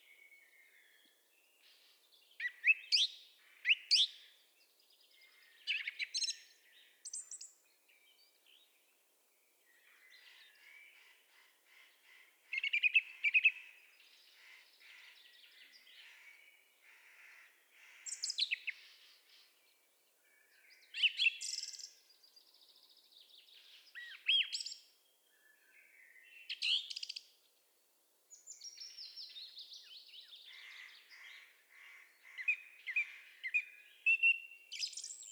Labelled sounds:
Song Thrush (Turdus philomelos)
- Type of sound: song